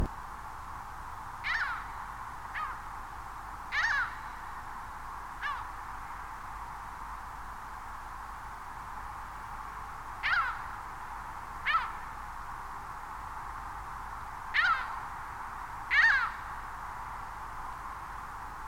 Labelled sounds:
Mediterranean Gull (Ichthyaetus melanocephalus)
- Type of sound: nocturnal flight call
- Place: Arrondissement d'Orléans (near Chécy), Loiret, Centre-Val de Loire, France
- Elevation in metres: 110
- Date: 2022-03-11 02:00